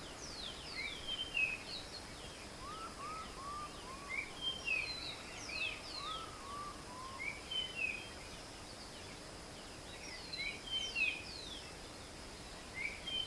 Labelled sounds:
Great Thrush (Turdus fuscater)